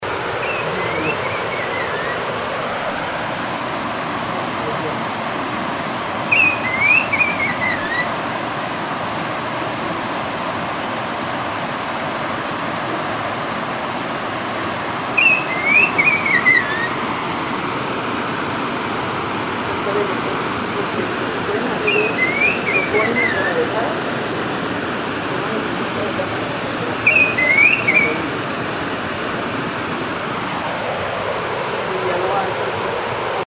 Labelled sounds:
Slate-colored Grosbeak (Saltator grossus)
- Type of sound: song
- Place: El Paujil Bird Reserve, Dept of Boyaca and Santander, Colombia
- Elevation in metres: 200
- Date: 2012-08-15 09:29